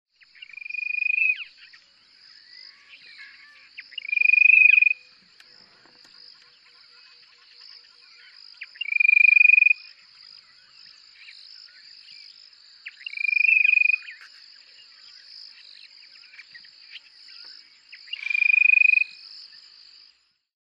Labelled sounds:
Brubru (Nilaus afer)
- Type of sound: song
- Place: Cheetah Inn area, Hoedspruit, Limpopo, South Africa
- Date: 2013-02-13 16:00